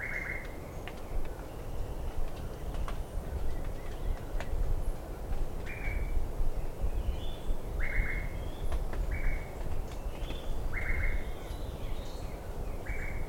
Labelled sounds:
Schwartz's Antthrush (Chamaeza turdina)
- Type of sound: call